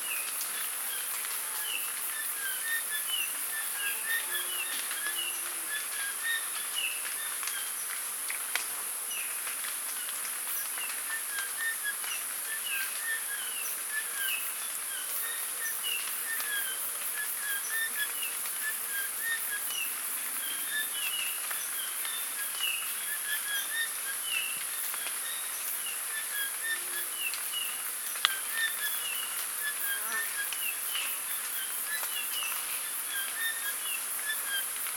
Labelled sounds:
White-starred Robin (Pogonocichla stellata)
- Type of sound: call